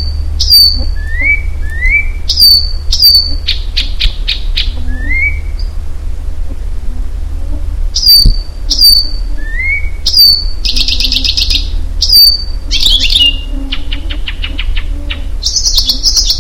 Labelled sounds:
Blyth's Reed Warbler (Acrocephalus dumetorum)
- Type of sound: song